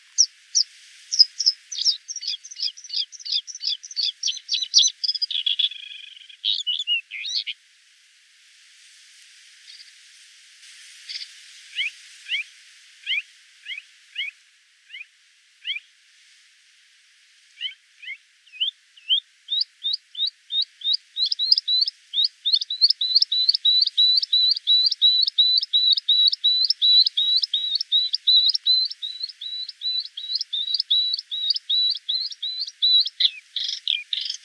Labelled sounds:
Paddyfield Warbler (Acrocephalus agricola)